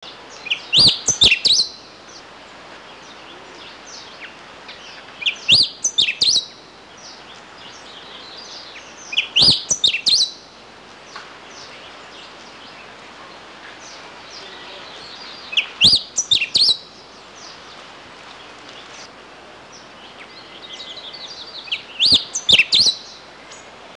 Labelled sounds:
Golden-billed Saltator (Saltator aurantiirostris)
- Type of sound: song
- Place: Machacancha - Calca (Vilcanota Valley), Peru
- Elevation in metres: 3200
- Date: 2007-10-08 06:30